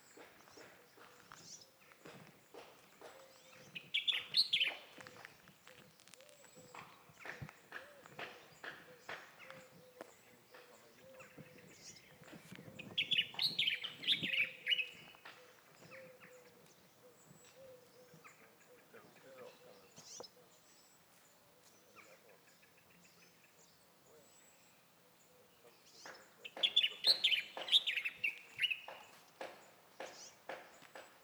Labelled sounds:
Common Bulbul (Pycnonotus barbatus)
- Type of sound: song